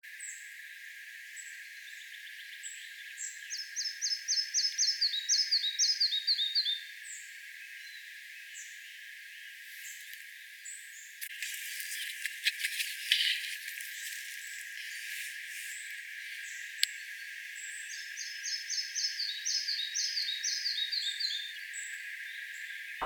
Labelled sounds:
Red-breasted Flycatcher (Ficedula parva)
- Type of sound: song
- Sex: male
- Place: Urzhumskoye lesnichestvo, Zvenigovsky District, Mari El Republic, Russian Federation
- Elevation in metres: 70
- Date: 2014-05-22 09:00